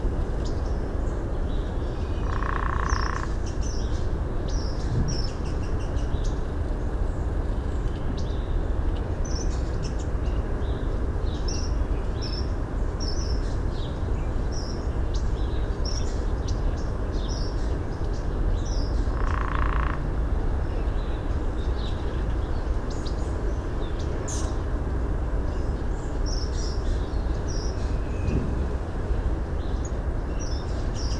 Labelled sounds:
Ladder-backed Woodpecker (Dryobates scalaris)
- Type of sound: drumming
- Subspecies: sinaloensis
- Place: Mx, Distrito Federal, Lomas de Bezares, Calle Colina, Mexico
- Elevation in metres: 2400
- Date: 2019-01-01 10:00